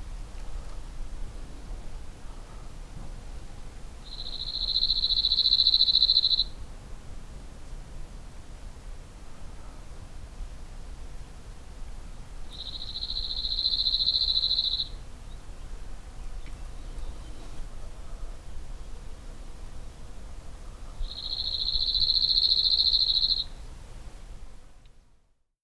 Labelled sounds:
Cirl Bunting (Emberiza cirlus)
- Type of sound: song